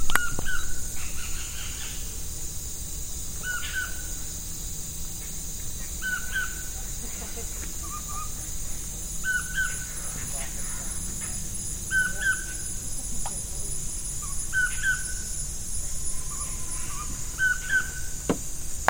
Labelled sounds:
Moustached Hawk-Cuckoo (Hierococcyx vagans)
- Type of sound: call
- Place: Kinabatangan River Sabah, Malaysia
- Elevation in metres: 50
- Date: 2015-10-12 09:30